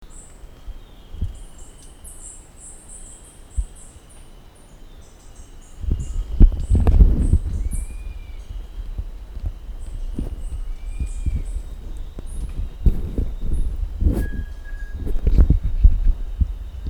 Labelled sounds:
Dusky-capped Flycatcher (Myiarchus tuberculifer)
- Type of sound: song
- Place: Reserva Biologica Colonso-Chalupas, Ecuador
- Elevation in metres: 1500
- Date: 2017-06-22 07:30